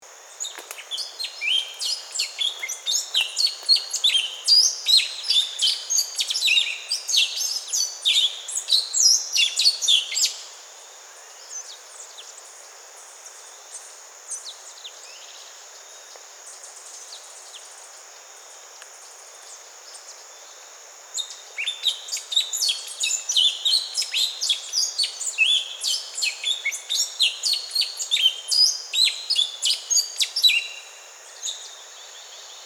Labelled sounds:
Orange-throated Tanager (Wetmorethraupis sterrhopteron)
- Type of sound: song
- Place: Shaime, Zamora-Chinchipe, Ecuador
- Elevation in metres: 960
- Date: 2007-12-25 08:30